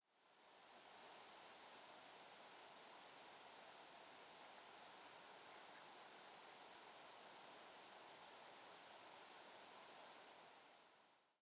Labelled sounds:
Rustic Bunting (Emberiza rustica)
- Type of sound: nocturnal flight call
- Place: Hällögern; Västerbotten, Sweden
- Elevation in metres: 10
- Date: 2022-08-31 22:30